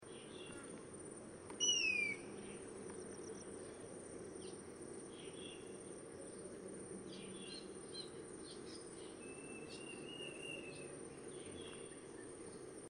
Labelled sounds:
African Grey Hornbill (Lophoceros nasutus)
- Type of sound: song
- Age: adult
- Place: رجال المع, Ragal Almaa, Aseer Province, Saudi Arabia
- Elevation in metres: 950
- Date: 2022-08-21 15:30